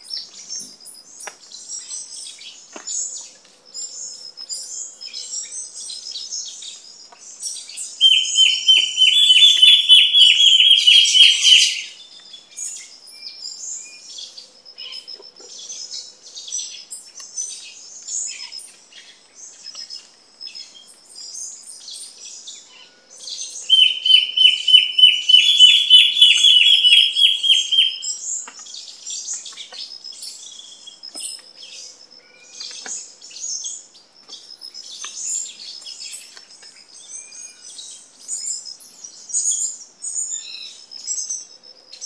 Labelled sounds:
Zeledon's Antbird (Percnostola zeledoni)
- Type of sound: song